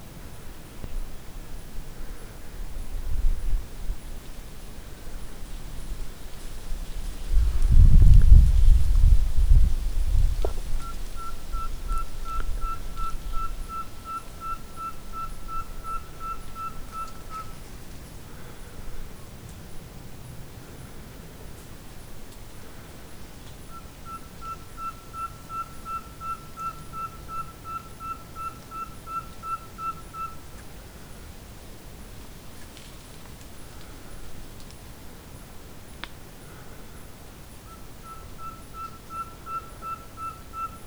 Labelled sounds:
Andean Pygmy Owl (Glaucidium jardinii)
- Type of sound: song